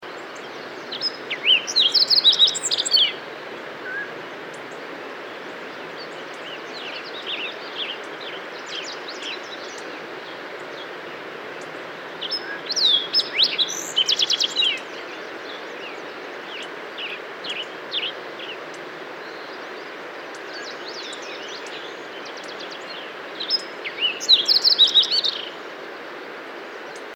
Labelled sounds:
Thick-billed Fox Sparrow (Passerella megarhyncha)
- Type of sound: song
- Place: Diamond Mountain Road, Plumas County, California, United States
- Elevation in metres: 1200
- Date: 2017-06-13 09:41